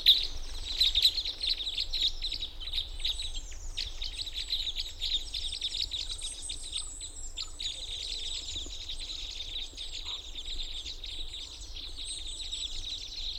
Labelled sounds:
Red Crossbill (Loxia curvirostra)